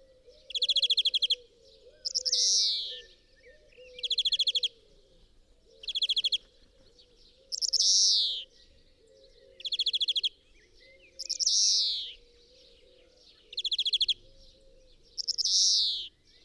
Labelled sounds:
European Greenfinch (Chloris chloris)
- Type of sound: call